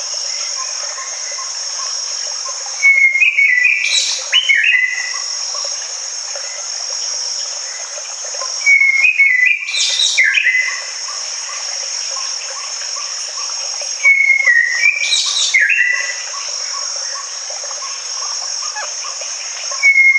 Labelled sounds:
Crossley's Ground Thrush (Geokichla crossleyi)
- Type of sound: song